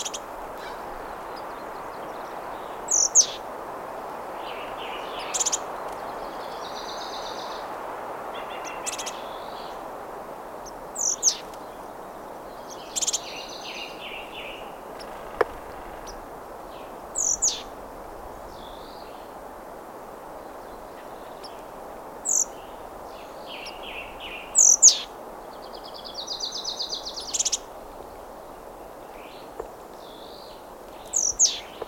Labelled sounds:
Mexican Chickadee (Poecile sclateri)
- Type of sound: call, song
- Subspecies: eidos
- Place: Barfoot Park, Cochise County, Arizona, United States
- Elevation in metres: 2500
- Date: 2016-05-21 10:00